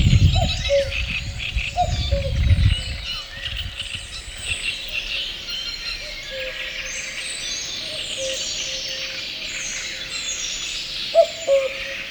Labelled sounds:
Common Cuckoo (Cuculus canorus)
- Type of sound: call